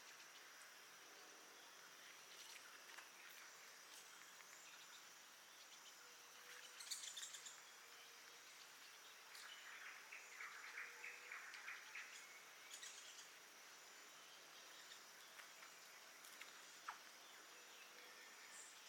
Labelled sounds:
Thrush-like Wren (Campylorhynchus turdinus)
- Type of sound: song